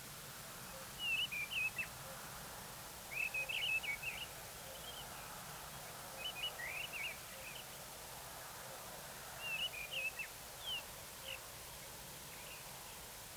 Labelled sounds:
Mistle Thrush (Turdus viscivorus)
- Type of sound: song